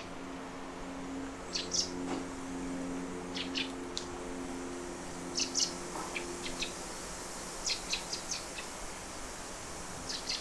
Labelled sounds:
Common Blackbird (Turdus merula)